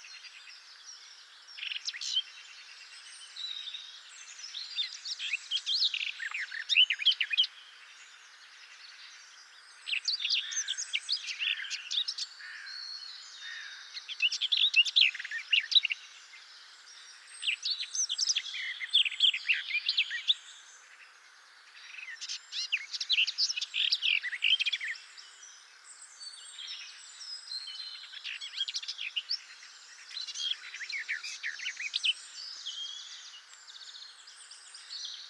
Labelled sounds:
Garden Warbler (Sylvia borin)
- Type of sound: song